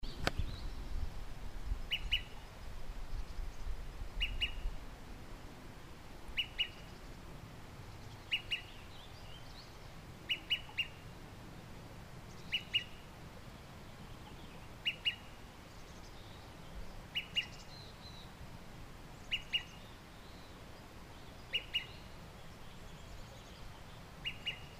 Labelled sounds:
Olive-sided Flycatcher (Contopus cooperi)
- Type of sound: call
- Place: Willow Creek, Lassen County, California, United States
- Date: 2010-06-18 08:23
- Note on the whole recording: Aspen stand in the Southen Cascade/Northern Sierra Nevada of California, stream noise